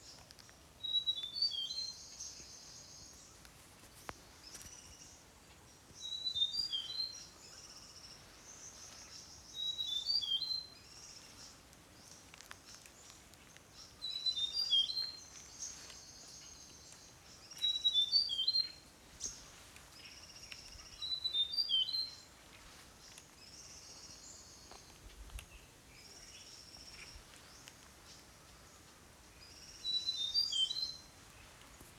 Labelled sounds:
Huet's Fulvetta (Alcippe hueti)
- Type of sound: song
- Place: Panjia, Danzhou, Hainan, China
- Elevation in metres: 130
- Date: 2023-03-17 08:00